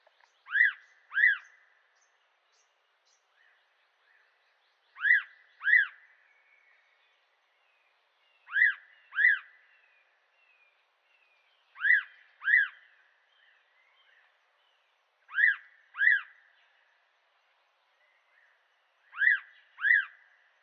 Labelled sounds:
Hooded Pitta (Pitta sordida)
- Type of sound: call
- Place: Zigzag Road, Palawan, MIMAROPA, Philippines
- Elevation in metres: 30
- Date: 2016-05-10 07:30
- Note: calling about 20 meters up in a tree